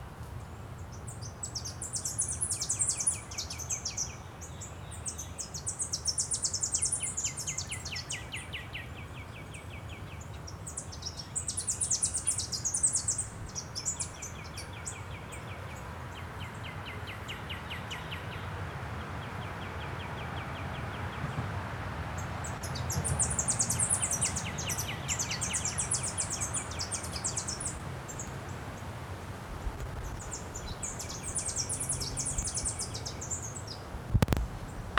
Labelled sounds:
Tennessee Warbler (Leiothlypis peregrina)